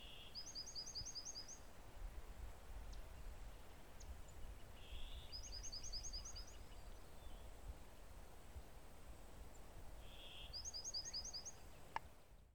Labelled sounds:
Bachman's Sparrow (Peucaea aestivalis)
- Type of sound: song
- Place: Three Lakes WMA, Kenansville, Osceola, Florida, United States
- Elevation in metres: 20
- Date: 2016-05-01 11:54
- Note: Singing from a Long Leaf Pine about 50 feet away